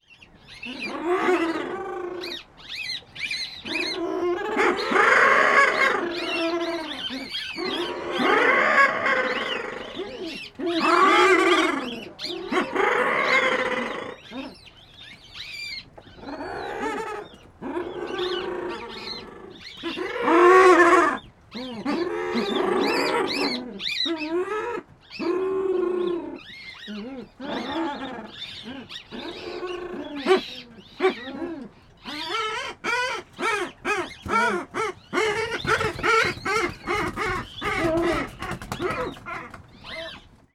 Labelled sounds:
Common Murre (Uria aalge)
- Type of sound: begging call, call
- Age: adult, nestling
- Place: Bonden, Umeå kommun, Sweden
- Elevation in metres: -20
- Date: 2020-07-15 10:00